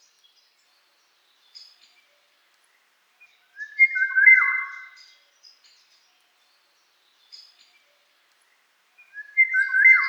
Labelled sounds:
Eurasian Golden Oriole (Oriolus oriolus)